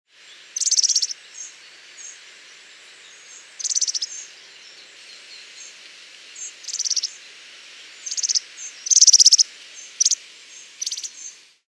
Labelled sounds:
European Serin (Serinus serinus)
- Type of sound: call
- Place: Tornada e Salir do Porto (near Caldas da Rainha), Caldas da Rainha, Leiria, Portugal
- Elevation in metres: 10
- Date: 2018-05-08 11:00